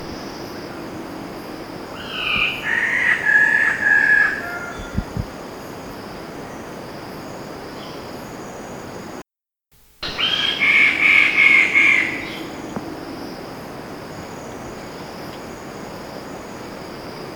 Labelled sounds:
Standardwing (Semioptera wallacii)
- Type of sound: call
- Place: Kali Batu Putih, Halmahera, Indonesia
- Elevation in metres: 90
- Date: 1997-08-01
- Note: 2 Cuts combined